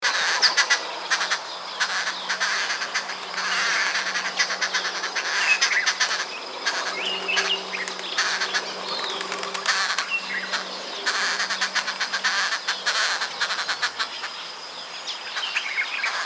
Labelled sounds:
Arrow-marked Babbler (Turdoides jardineii)
- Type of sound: song
- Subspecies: emini
- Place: PDs Patch, W of Arusha, Arusha Region, Tanzania
- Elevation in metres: 1400
- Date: 2017-11-07 13:24